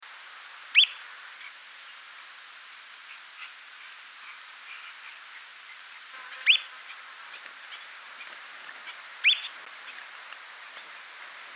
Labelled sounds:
White-fronted Plover (Charadrius marginatus)
- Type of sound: call
- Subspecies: arenaceus
- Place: Overberg DC, Overberg District Municipality, Western Cape, South Africa
- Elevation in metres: 10
- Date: 2019-11-18 12:32